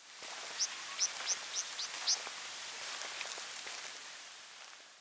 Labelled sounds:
Red-breasted Wheatear (Oenanthe bottae)
- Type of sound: call
- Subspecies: frenata
- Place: Akaki area, Oromia, Ethiopia
- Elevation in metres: 2100
- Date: 2014-03-29 10:30